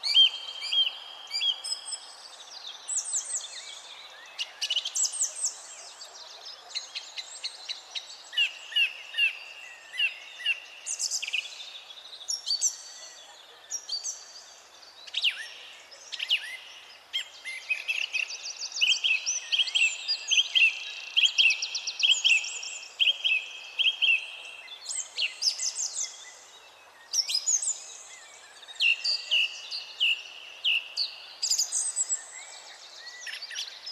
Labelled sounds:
Song Thrush (Turdus philomelos)
- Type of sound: song